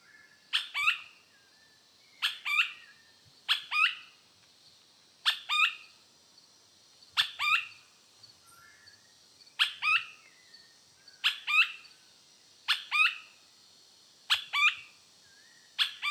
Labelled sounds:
White-eyed Foliage-gleaner (Automolus leucophthalmus)
- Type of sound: call